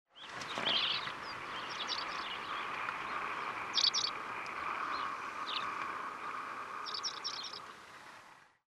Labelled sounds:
Chestnut-backed Sparrow-Lark (Eremopterix leucotis)
- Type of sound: call
- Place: Etosha National Park, Namibia
- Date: 2016-11-14 9:30